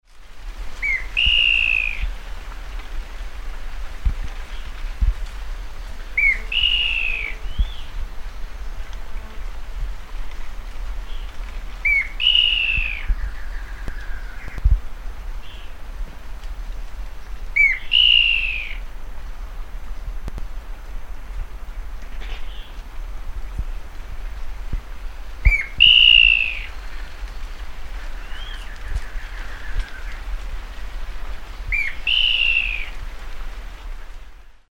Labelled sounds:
Riparian Antbird (Cercomacroides fuscicauda)
- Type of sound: song
- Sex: male
- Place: Machuhuasi, Manu, Madre de Dios, Peru
- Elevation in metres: 530
- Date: 2009-06-04 9:10